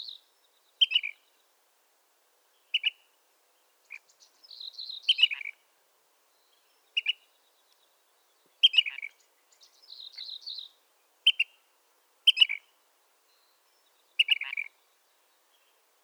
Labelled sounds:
Ash-throated Flycatcher (Myiarchus cinerascens)
- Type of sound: dawn song